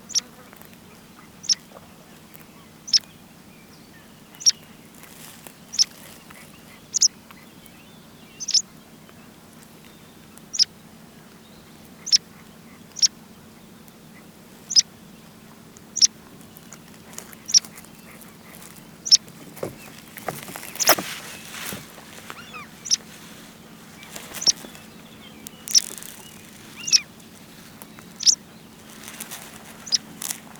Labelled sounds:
White Wagtail (Motacilla alba)
- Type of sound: call